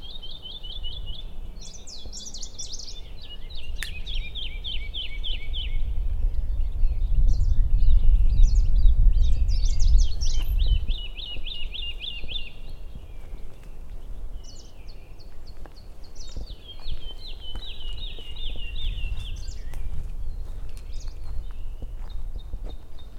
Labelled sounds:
Woodlark (Lullula arborea)
- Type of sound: song